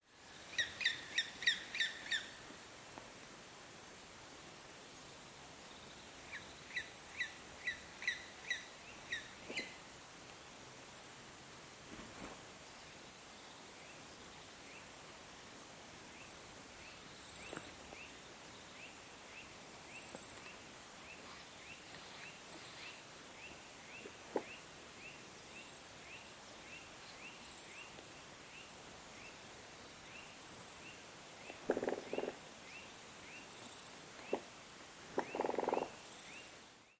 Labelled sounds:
Grey-headed Woodpecker (Picus canus)
- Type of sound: drumming, flight call
- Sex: male
- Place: Rõngu Parish, Tartu maakond, Estonia
- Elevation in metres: 50
- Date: 2017-03-13 17:30